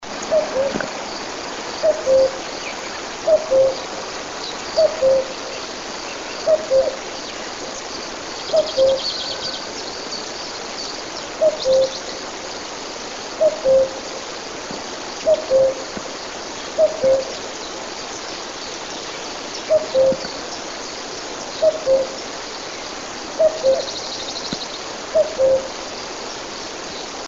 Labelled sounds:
Common Cuckoo (Cuculus canorus)
- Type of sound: song
- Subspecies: canorus
- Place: Domaine du Rey, Lignairolles, France
- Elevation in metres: 225
- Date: 2008-05-19
- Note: Recorded on older gear before my Olympus. Next to open pasture land